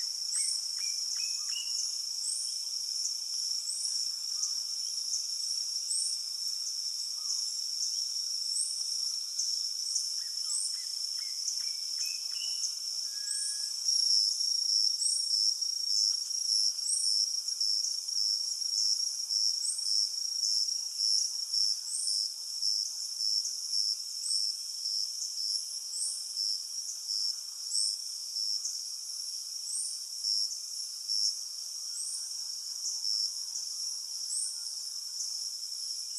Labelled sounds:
Paradise Tanager (Tangara chilensis)
- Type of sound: dawn song